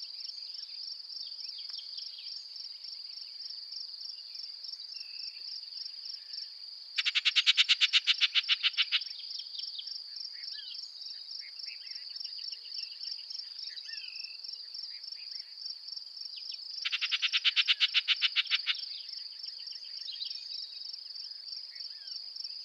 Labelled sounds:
Bullock's Oriole (Icterus bullockii)